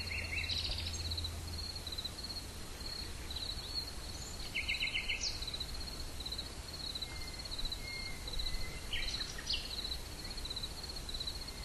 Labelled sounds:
Common Nightingale (Luscinia megarhynchos)
- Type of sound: song